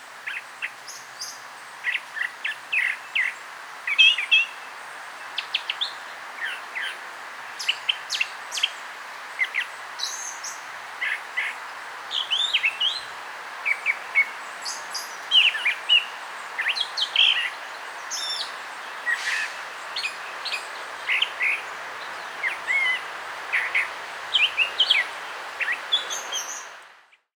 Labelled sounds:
Brown Thrasher (Toxostoma rufum)
- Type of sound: song